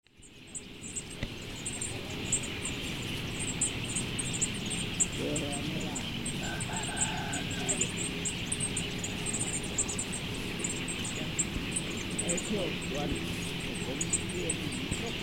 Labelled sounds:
Black-faced Bunting (Emberiza spodocephala)
- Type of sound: call
- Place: Chiang Saen paddies, Amphoe Chiang Saen, Chiang Rai, Thailand
- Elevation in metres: 360
- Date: 2016-01-31 18:20